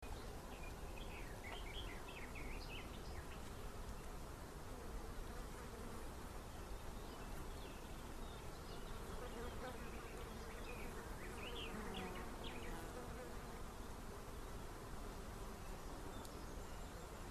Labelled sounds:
Garden Warbler (Sylvia borin)
- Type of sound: song
- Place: Sendim, Montalegre, Vila Real, Portugal
- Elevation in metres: 1100
- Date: 2018-07-08 14:08